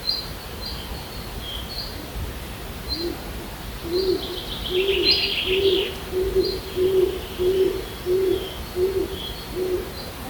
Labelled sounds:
Stock Dove (Columba oenas)
- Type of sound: song
- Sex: male
- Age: adult
- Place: Ratkov Dol, Općina Levanjska Varoš, Osijek-Baranja County, Croatia
- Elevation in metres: 360
- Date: 2022-05-04 09:00
- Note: habitat: beech and sessile oak mature forest; singing from cca 150 metres; normalized